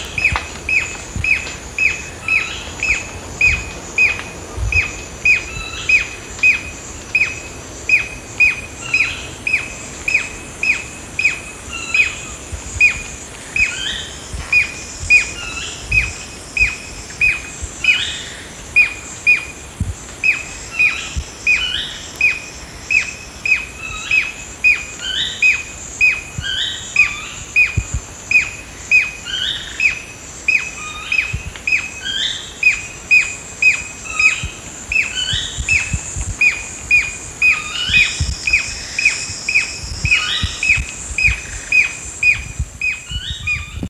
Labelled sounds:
Yellow-billed Jacamar (Galbula albirostris)
- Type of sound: call